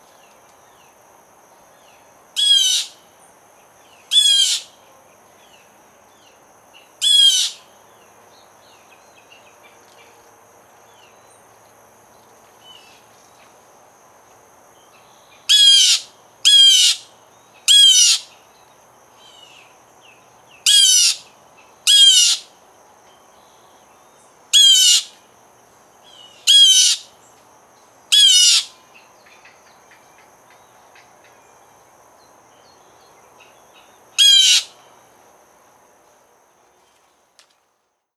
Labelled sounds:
Blue Jay (Cyanocitta cristata)
- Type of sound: song